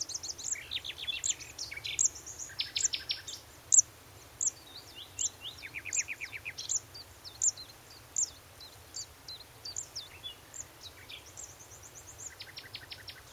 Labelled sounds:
Common Nightingale (Luscinia megarhynchos)
- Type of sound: song